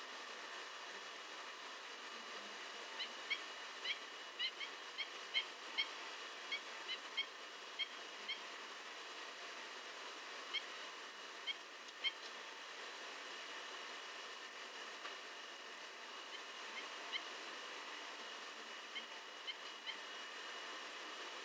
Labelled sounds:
Black-winged Stilt (Himantopus himantopus)
- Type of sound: nocturnal flight call
- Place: Plaça Vila VNG - Catalunya, Spain
- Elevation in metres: 20
- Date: 2021-07-09 02:55